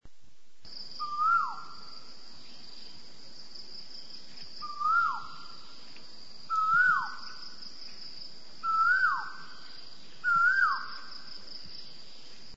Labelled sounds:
Asian Koel (Eudynamys scolopaceus)
- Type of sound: song
- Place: Kuala Selangor, Selangor, Malaysia